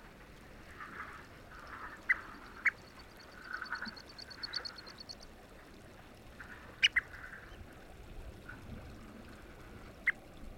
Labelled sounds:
Diademed Sandpiper-Plover (Phegornis mitchellii)
- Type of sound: call